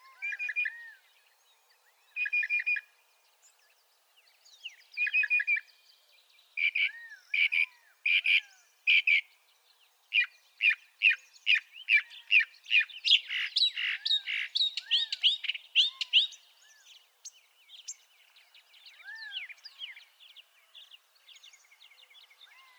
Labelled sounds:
Northern Mockingbird (Mimus polyglottos)
- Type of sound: song